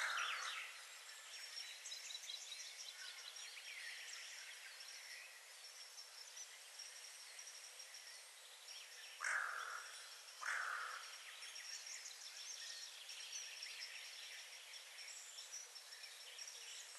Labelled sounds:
Greater Spotted Eagle (Clanga clanga)
- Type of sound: call